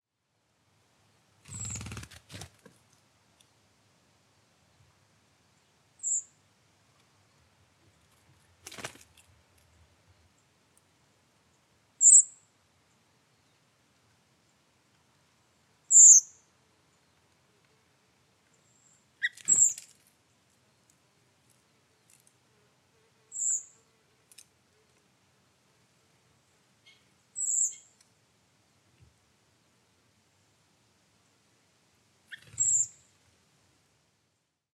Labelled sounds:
Redwing (Turdus iliacus)
- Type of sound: call
- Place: Kåddis, Umeå, Västerbottens län, Sweden
- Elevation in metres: 60
- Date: 2023-07-30 04:00